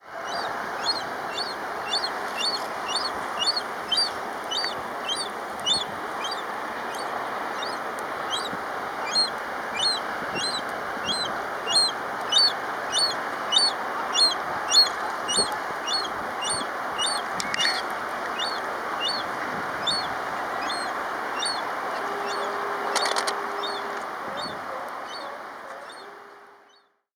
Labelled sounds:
Western Gull (Larus occidentalis)
- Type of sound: begging call
- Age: juvenile
- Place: Highway 1 / Little Baja (near Moss Landing), Monterey County, California, United States
- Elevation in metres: 0
- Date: 2017-09-03 12:01